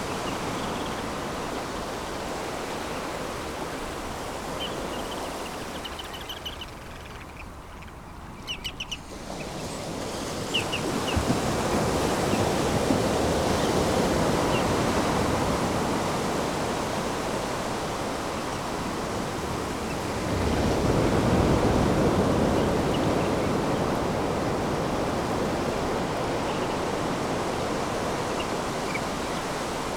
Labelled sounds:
Ruddy Turnstone (Arenaria interpres)
- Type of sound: call